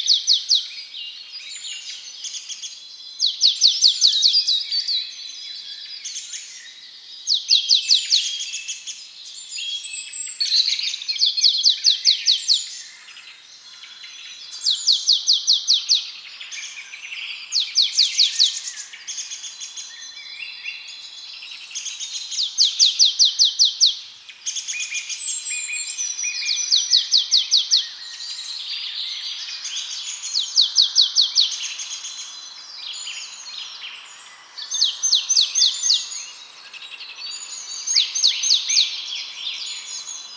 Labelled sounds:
Marsh Tit (Poecile palustris)
- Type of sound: song